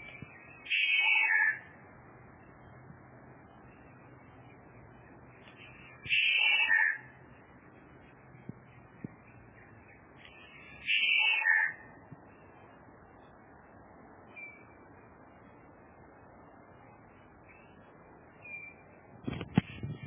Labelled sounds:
Tropical Boubou (Laniarius major)
- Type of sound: call